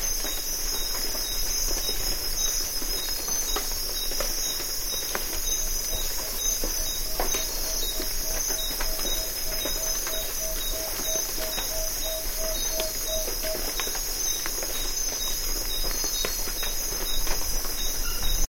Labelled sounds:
Tawny-bellied Screech Owl (Megascops watsonii)
- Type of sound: song